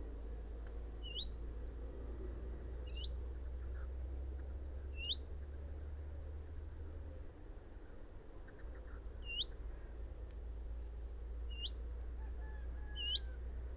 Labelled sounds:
Willow Warbler (Phylloscopus trochilus)
- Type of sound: call